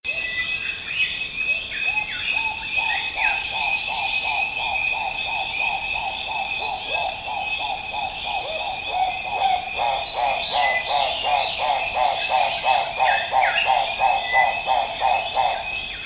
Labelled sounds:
Livingstone's Turaco (Tauraco livingstonii)
- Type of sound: song
- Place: Kisinga Rugaro Forest Reserve (aka - Kisinga Lugano), Tanzania
- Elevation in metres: 2160
- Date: 1992-02-08 06:23
- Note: A typical start: first a single note (call) then a break of 1.5 to 2 sec's - then the long series of calls begins (which is the song). Like saying "are you ready guys?" and then the full song. To groups answering each other with overlap